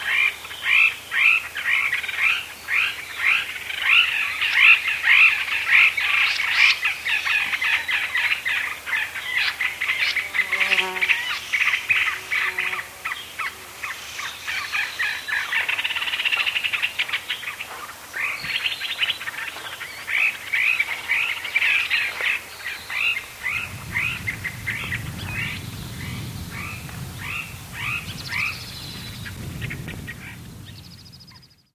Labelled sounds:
Eastern Rock Nuthatch (Sitta tephronota)
- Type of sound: call